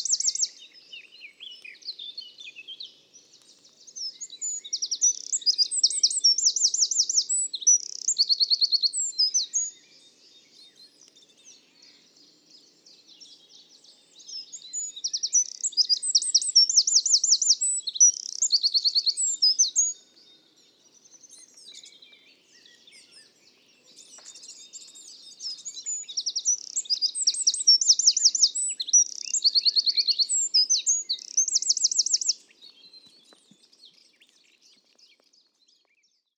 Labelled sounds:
Eurasian Wren (Troglodytes troglodytes)
- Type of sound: song